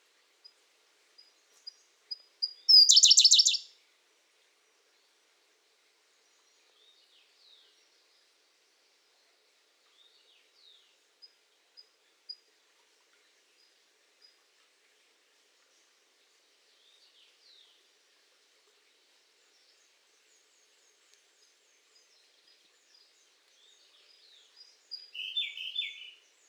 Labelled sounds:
Siberian Blue Robin (Larvivora cyane)
- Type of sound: song
- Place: Kabansky District, Buryatia, Russian Federation
- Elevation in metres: 440
- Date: 2019-06-26 05:00